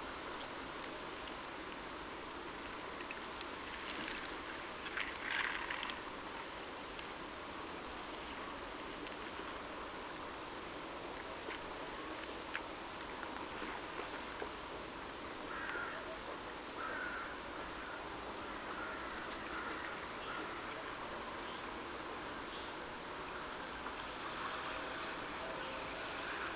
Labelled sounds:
Smew (Mergellus albellus)
- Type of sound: alarm call